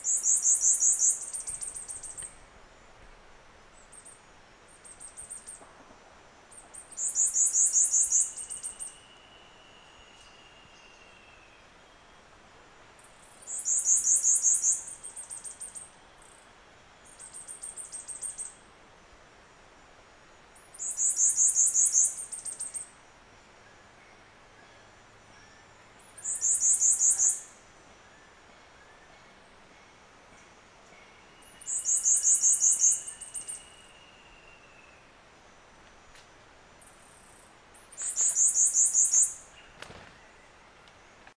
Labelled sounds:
Temminck's Seedeater (Sporophila falcirostris)
- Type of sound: song